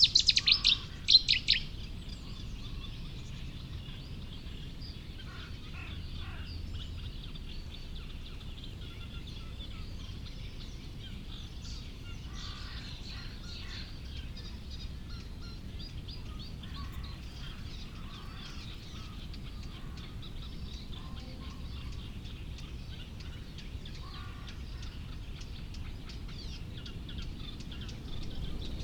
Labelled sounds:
Cetti's Warbler (Cettia cetti)
- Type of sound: song